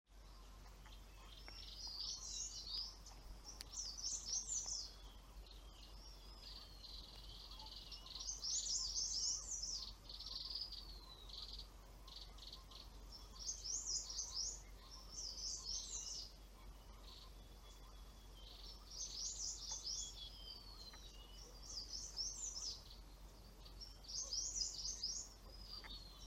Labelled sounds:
Rufous-winged Fulvetta (Schoeniparus castaneceps)
- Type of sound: call, song
- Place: Loleygaon, West Bengal, India
- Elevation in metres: 1700
- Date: 2018-04-15 07:16